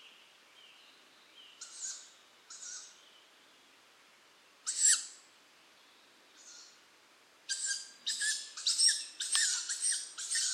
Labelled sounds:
Tawny Owl (Strix aluco)
- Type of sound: begging call